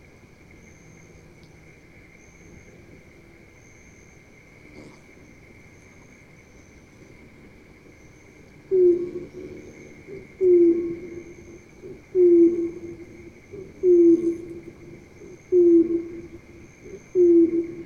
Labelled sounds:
Japanese Night Heron (Gorsachius goisagi)
- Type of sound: song